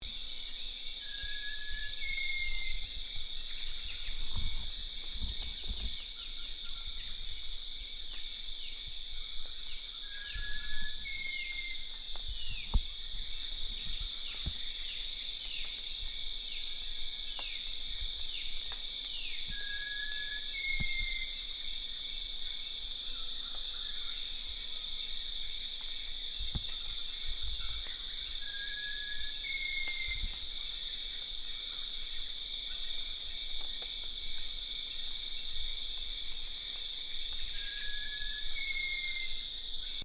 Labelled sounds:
Eastern Bearded Greenbul (Criniger chloronotus)
- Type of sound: call
- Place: Chimpanzee Camp, Korup National Park, Cameroon
- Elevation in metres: 160
- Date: 2015-03-12 09:21